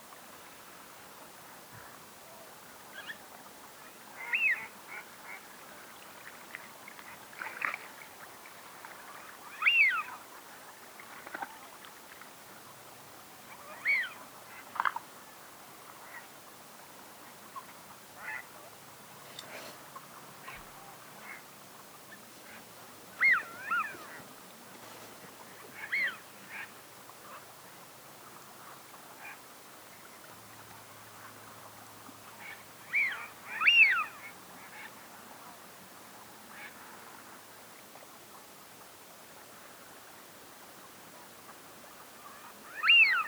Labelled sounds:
Eurasian Wigeon (Mareca penelope)
- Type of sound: call